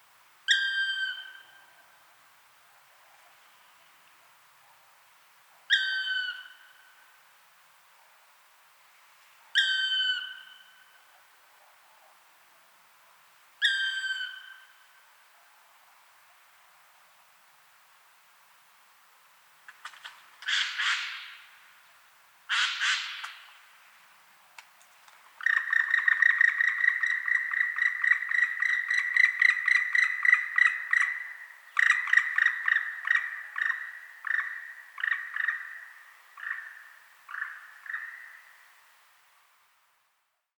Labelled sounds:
Black Woodpecker (Dryocopus martius)